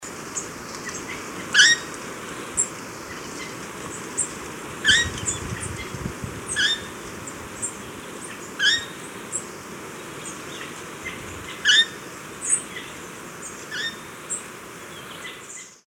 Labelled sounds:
Red-faced Parrot (Hapalopsittaca pyrrhops)
- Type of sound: call
- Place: Loja: above Jimbura, Ecuador
- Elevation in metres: 3000
- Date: 1992-11-11 14:30